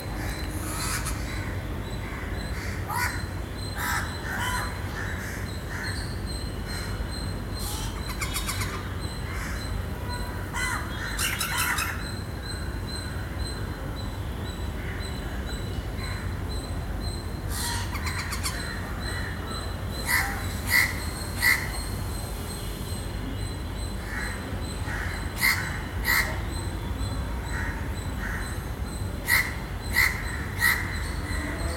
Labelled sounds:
House Crow (Corvus splendens)
- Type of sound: call, song
- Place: Veterinary Hospital (near Chennai), Chennai, Tamil Nadu, India
- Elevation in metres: 10
- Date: 2018-08-14 11:00
- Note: A bird comfortably perched in shade was merrily singing, frequently changing notes